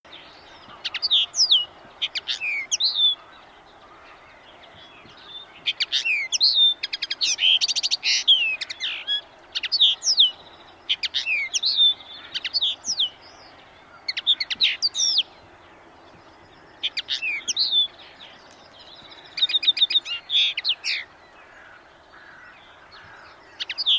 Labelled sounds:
Common Linnet (Linaria cannabina)
- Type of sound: song
- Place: Hjälstaviken, Sweden
- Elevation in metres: 0
- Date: 2015-04-25 00:00
- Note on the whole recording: SNR 45dB(ISO/ITU) SNR 44dB